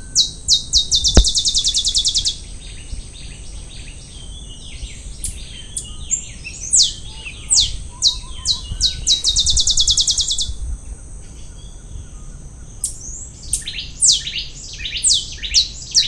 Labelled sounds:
Olive Sparrow (Arremonops rufivirgatus)
- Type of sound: song